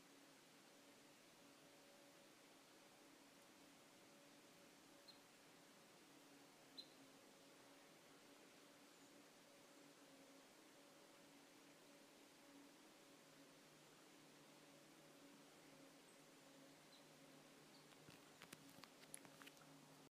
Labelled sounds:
Hammond's Flycatcher (Empidonax hammondii)
- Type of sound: call